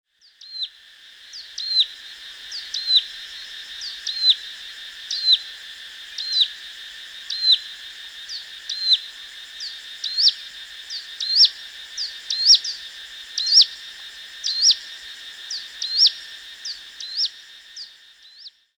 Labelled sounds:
Brown Prinia (Prinia polychroa)
- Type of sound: song
- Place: Tmat Boey, Preah Vihear Province, Cambodia
- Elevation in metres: 100